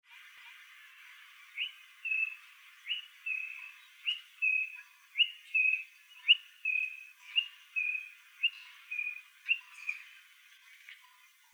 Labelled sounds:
Greater Honeyguide (Indicator indicator)
- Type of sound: song
- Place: Tarangire National Park, Manyara, Tanzania
- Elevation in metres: 1200
- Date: 2011-11-11 17:47